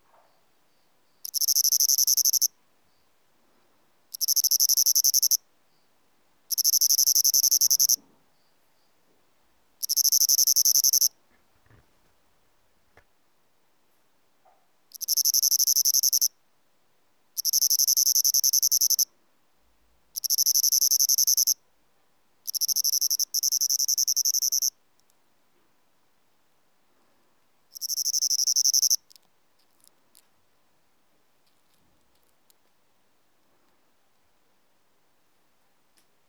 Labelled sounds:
Svercus palmetorum
- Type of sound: calling song